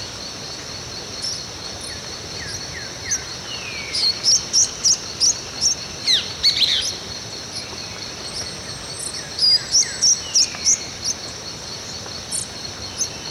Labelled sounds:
Dusky-billed Parrotlet (Forpus modestus)
- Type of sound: song